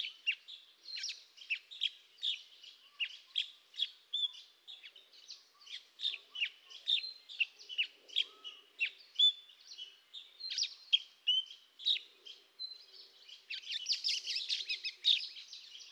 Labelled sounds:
Black Bulbul (Hypsipetes leucocephalus)